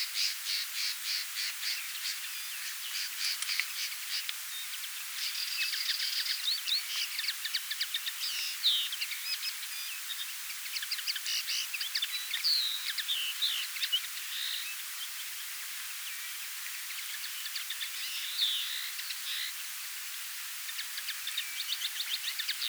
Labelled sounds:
Common Linnet (Linaria cannabina)